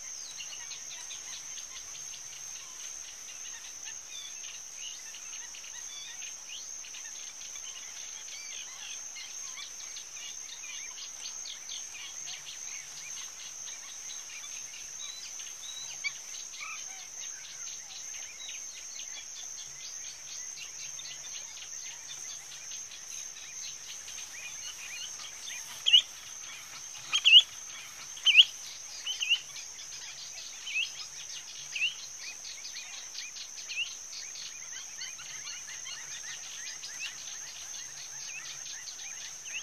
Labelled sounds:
Eurasian Reed Warbler (Acrocephalus scirpaceus)